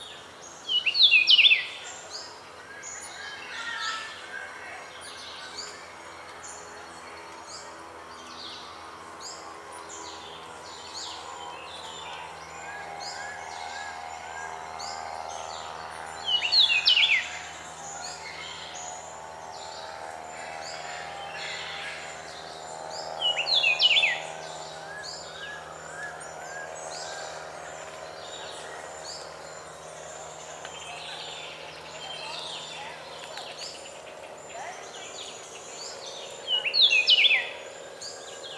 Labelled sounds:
Rufous-breasted Wren (Pheugopedius rutilus)
- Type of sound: song
- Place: Metropolitan Natural Park, Panama City, Panama
- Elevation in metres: 100
- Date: 2021-06-23 07:00